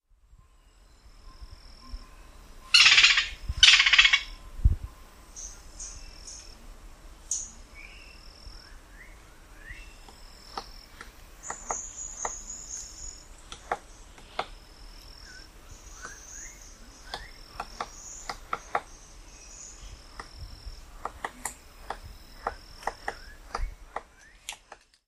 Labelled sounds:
Bay Woodpecker (Blythipicus pyrrhotis)
- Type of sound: call
- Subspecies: cameroni
- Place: Bukit Fraser, Raub, Pahang, Malaysia
- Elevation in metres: 1261
- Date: 2013-07-24 08:00